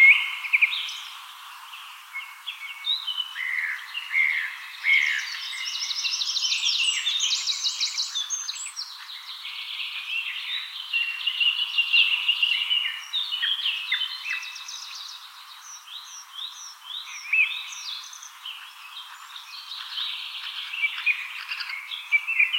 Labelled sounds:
Song Thrush (Turdus philomelos)
- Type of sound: song